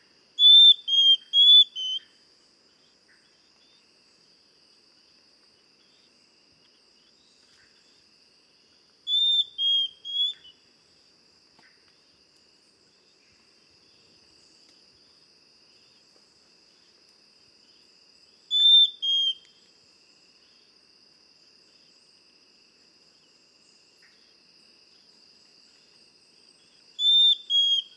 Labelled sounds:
Cordillera Azul Antbird (Myrmoderus eowilsoni)
- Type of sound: song